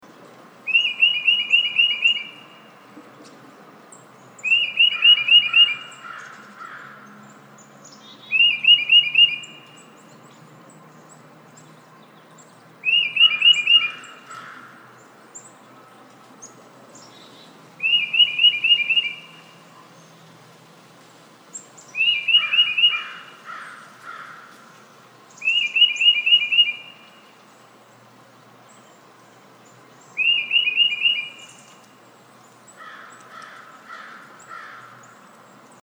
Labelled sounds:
Tufted Titmouse (Baeolophus bicolor)
- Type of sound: call
- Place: Brookline, Hillsborough County, New Hampshire, United States
- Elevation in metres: 70
- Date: 2020-02-26 09:30